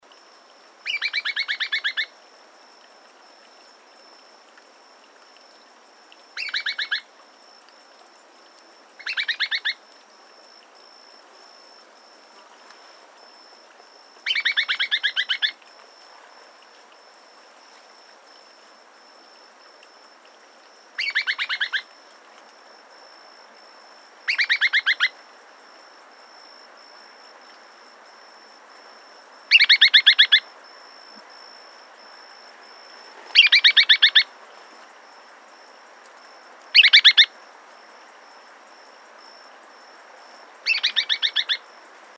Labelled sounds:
Western Fire-eye (Pyriglena maura)
- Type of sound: call
- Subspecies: castanoptera
- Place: ACP Abra Patricia-Alto Nieva, San Martín, Peru
- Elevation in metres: 1950
- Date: 2009-12-18 09:00